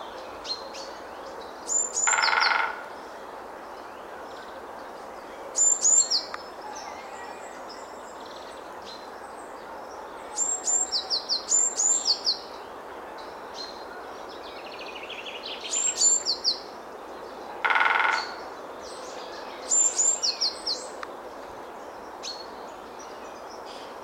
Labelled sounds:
Great Spotted Woodpecker (Dendrocopos major)
- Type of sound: drumming